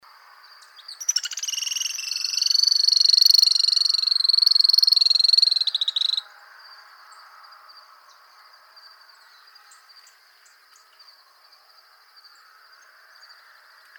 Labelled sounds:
Lark-like Brushrunner (Coryphistera alaudina)
- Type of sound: song
- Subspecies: alaudina
- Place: Barra do Quaraí, Brazil
- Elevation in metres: 50
- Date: 2004-08-25 17:56
- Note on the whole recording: Espinilho parkland. A single bird, moving from tree to tree